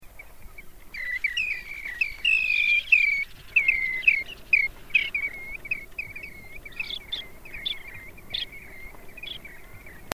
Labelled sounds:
Tawny-throated Dotterel (Oreopholus ruficollis)
- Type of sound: call
- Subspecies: ruficollis
- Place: Pali Aike entrance road, XII Region, Chile
- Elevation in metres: 100
- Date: 2011-10-27 10:00
- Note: calls from four or five birds flushing